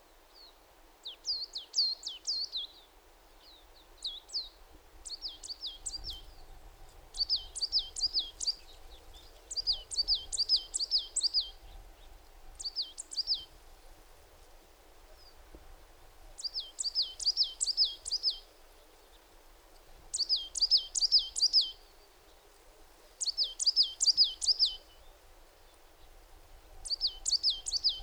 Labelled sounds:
Coal Tit (Periparus ater)
- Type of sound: song